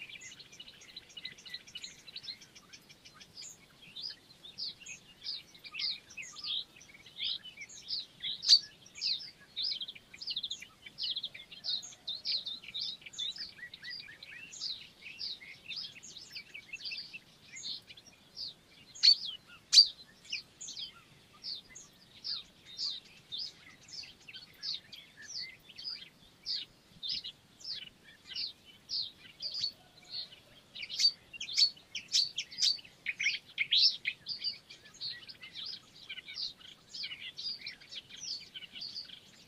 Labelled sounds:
Marsh Warbler (Acrocephalus palustris)
- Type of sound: song